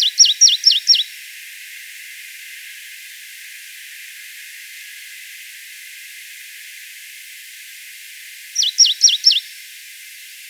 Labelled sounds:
Dusky Warbler (Phylloscopus fuscatus)
- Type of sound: song